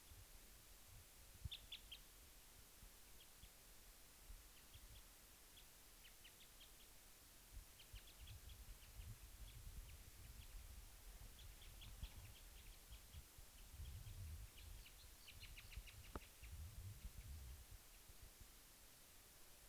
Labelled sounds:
Cassia Crossbill (Loxia sinesciuris)
- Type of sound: flight call
- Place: Diamondfield Jack Campground, Cassia County, Idaho, United States
- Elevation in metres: 2100
- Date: 2021-08-02